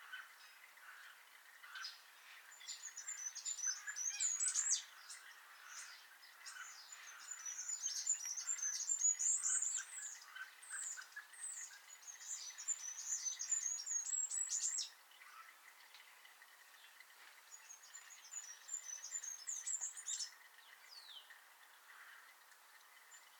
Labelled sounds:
Goldcrest (Regulus regulus)
- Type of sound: song